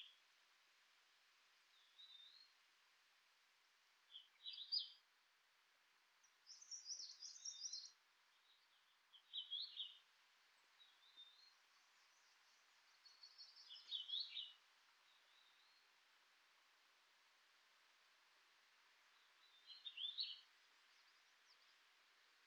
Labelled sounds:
Bianchi's Warbler (Phylloscopus valentini)
- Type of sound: song